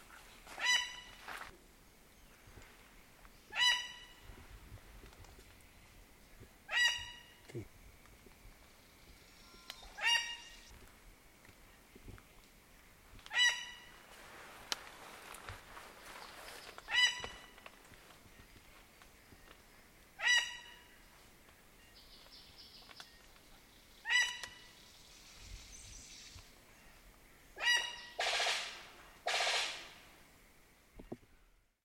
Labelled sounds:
Brown Sicklebill (Epimachus meyeri)
- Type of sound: call